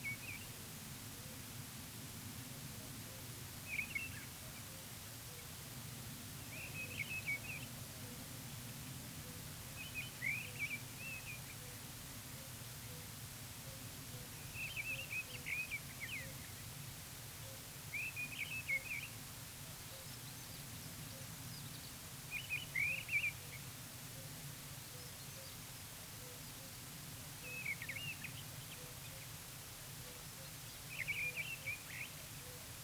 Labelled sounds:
Mistle Thrush (Turdus viscivorus)
- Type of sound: song